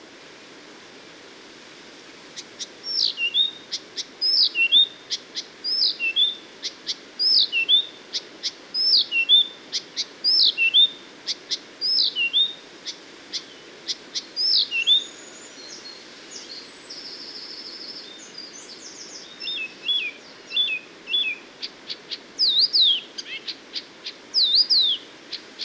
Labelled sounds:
Blyth's Reed Warbler (Acrocephalus dumetorum)
- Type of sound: song